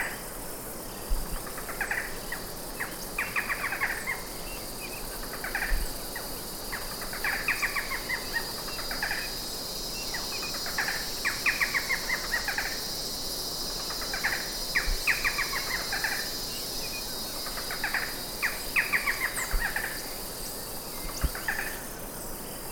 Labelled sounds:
Barred Forest Falcon (Micrastur ruficollis)
- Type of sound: duet